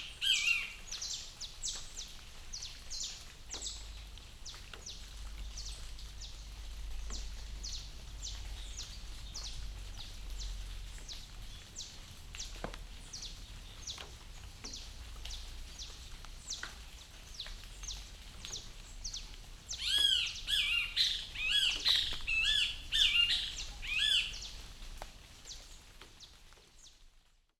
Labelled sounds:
Great Kiskadee (Pitangus sulphuratus)
- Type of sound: song